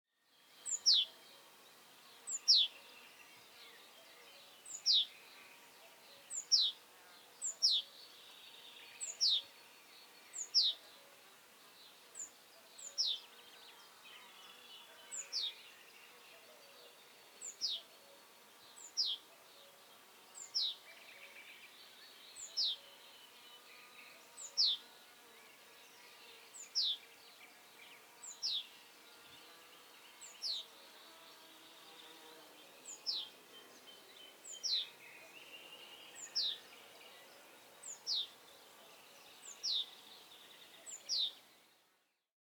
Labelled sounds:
Great Tit (Parus major)
- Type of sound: call
- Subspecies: intermedius
- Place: Darkesh, Maneh Va Samalqan, North Khorasan Province, Iran
- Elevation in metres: 1200
- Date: 2022-04-29 09:15
- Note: Same bird as XC743532. High-pass filtered. sd702 + me66